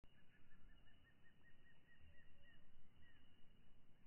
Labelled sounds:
Greyish Mourner (Rhytipterna simplex)
- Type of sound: call, song
- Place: El Dorado, Loreto, Peru
- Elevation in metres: 120
- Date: 2015-07-01 07:00
- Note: Can someone help me to identify the spcies singing in this short recording?